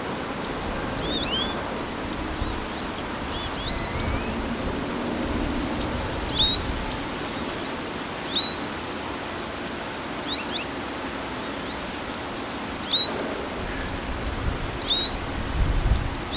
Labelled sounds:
American Goldfinch (Spinus tristis)
- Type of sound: song